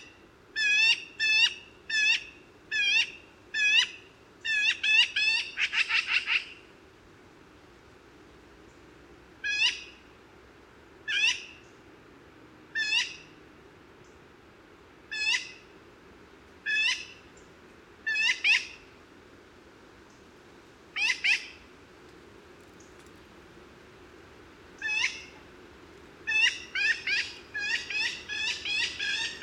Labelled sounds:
Black-billed Magpie (Pica hudsonia)